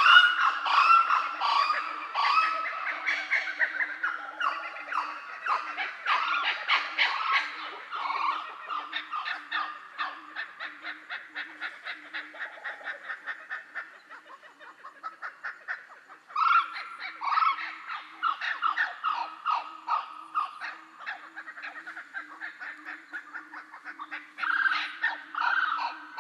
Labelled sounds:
Blue-winged Kookaburra (Dacelo leachii)
- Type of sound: song